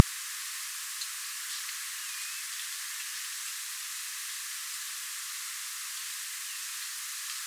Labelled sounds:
Grey Plover (Pluvialis squatarola)
- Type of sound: flight call
- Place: Maarn, Utrechtse Heuvelrug, Utrecht, Netherlands
- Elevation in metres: 10
- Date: 2018-09-12 22:00